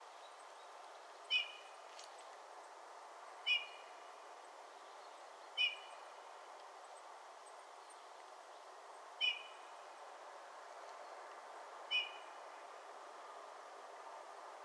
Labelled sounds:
Eurasian Bullfinch (Pyrrhula pyrrhula)
- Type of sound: call
- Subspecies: pyrrhula
- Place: Norra Långsbo, Delsbo, Hälsingland, Sweden
- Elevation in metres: 50
- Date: 2019-10-28 07:49
- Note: Recorded: General observations: Mixed deciduous and coniferous wood, close to a clearing in a small-scale farmland sorrounding. Bird not seen, calling from a grove of trees. Recording remarks: NatureGuides (2020) describes to types of main contact calls, where phy is a shorter variant and is sounding more urgent than the more commmon phew. Shirihai and Svensson (2018) refers to the pjheeh is referred as a "trumpet call". Other distinguishable species: Sound classification and rendering: NatureGuides, 2020, Birds of Western Palearctic, AppStore; Shirihai and Svensson, 2018, Handbook of Western Paleartic Birds - Passerines, Helm. Recording equipment: Wildtronics Pro Mini Parabolic, Mini Stereo PIP Microphone, Zoom H5 Recorder